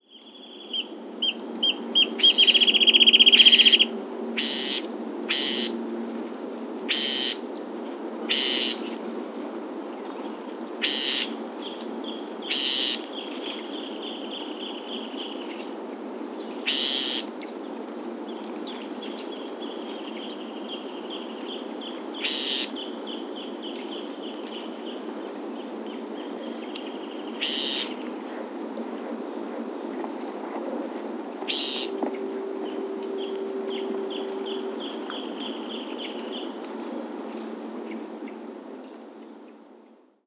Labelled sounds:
Spotted Towhee (Pipilo maculatus)
- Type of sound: song
- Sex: male
- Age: adult
- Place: Los Osos, Montana de Oro Campground, San Luis Obispo County, California, United States
- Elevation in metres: 20
- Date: 2020-11-11 8:25
- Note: The song of the Wrentit (first sound) was left in to allow the inclusion all of Spotted Towhee's singing. Taken from XC629164 . (Sennheiser ME62 omni mic, 24 inch Roché parabola, Marantz PMD 661)